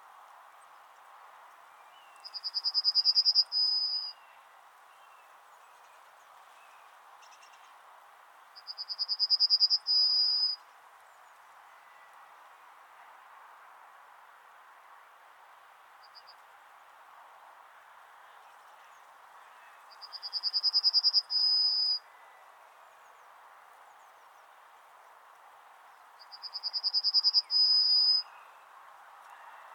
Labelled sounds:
Yellowhammer (Emberiza citrinella)